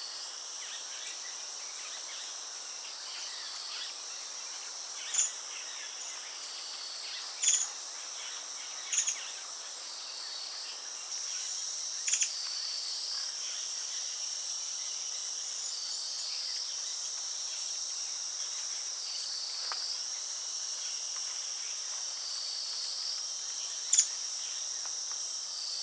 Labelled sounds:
Rufous Sibia (Heterophasia capistrata)
- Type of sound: call